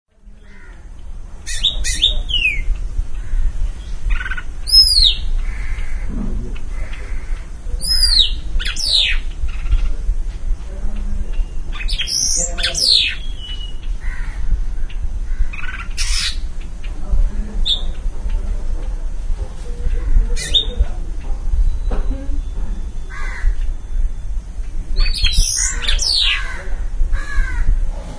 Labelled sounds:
Jerdon's Leafbird (Chloropsis jerdoni)
- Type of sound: call
- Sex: female
- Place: Chelamattom part, Ernakulam, Kerala, India
- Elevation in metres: 10
- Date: 2015-02-19 08:00
- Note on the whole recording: the female bird is sort of attacking her own image seen on the rear view mirror of a parked motor bike; the behavior was observed for several days with both male and female birds doing the same; recorded from 15 ft